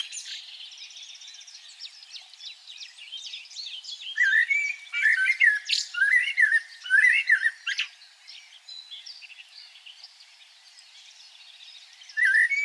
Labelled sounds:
Common Blackbird (Turdus merula)
- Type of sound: song